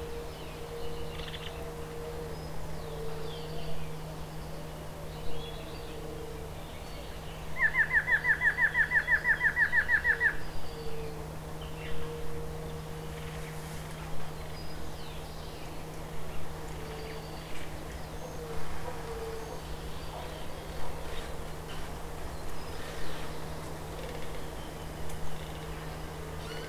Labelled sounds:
Variable Antshrike (Thamnophilus caerulescens)
- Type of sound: song